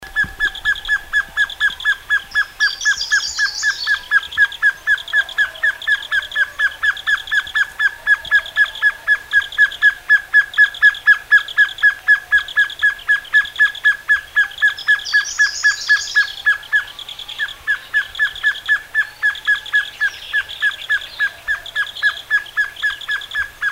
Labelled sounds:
Madagascar Flufftail (Sarothrura insularis)
- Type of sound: song
- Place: Ranomafana National Park, Fianarantsoa, Madagascar
- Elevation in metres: 1100
- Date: 2013-11-19 09:30